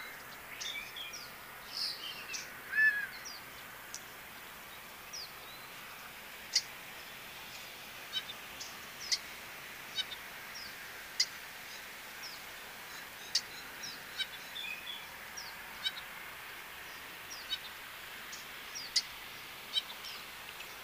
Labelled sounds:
Common Starling (Sturnus vulgaris)
- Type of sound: song